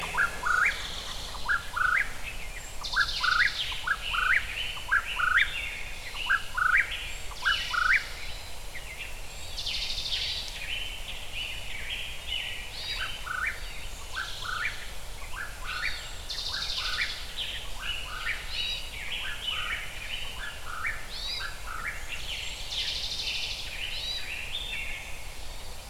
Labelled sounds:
Mexican Whip-poor-will (Antrostomus arizonae)
- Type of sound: song
- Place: Floripondio road, Volcan de Nieve, Jalisco, Mexico
- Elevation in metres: 2400
- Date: 2002-03-25 06:00
- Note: ID certainty 100%. (Archiv. tape 141 side A track 15 seq. A)